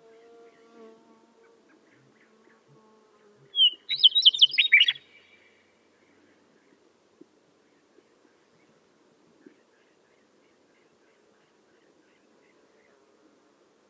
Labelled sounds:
Western Meadowlark (Sturnella neglecta)
- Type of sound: song